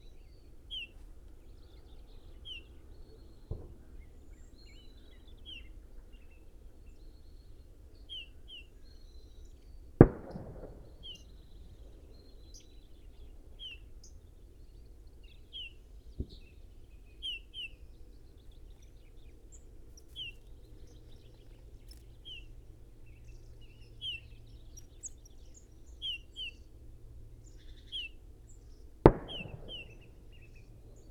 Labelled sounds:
Eurasian Bullfinch (Pyrrhula pyrrhula)
- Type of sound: call
- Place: Ryedale District (near West Lutton), North Yorkshire, England, United Kingdom
- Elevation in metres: 90
- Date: 2015-02-21 07:57